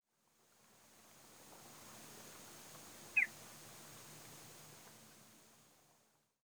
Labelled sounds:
Striated Heron (Butorides striata)
- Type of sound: call, flight call
- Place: Jiuduansha Wetland National Nature Reserve, Shanghai, China
- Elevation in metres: 0
- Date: 2023-09-07 22:07